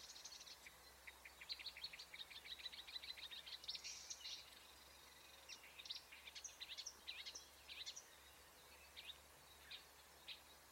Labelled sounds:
Marsh Warbler (Acrocephalus palustris)